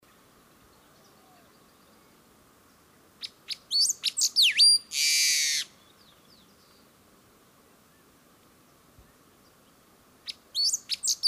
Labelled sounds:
Long-tailed Meadowlark (Leistes loyca)
- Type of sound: song
- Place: Mahuida, La Reina, Santiago, Chile
- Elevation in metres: 900
- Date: 2009-09-26 12:45
- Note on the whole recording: Chilean name: Loica, Canto